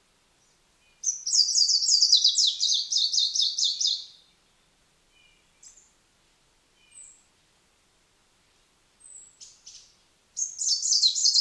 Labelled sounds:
Greenish Warbler (Phylloscopus trochiloides)
- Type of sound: song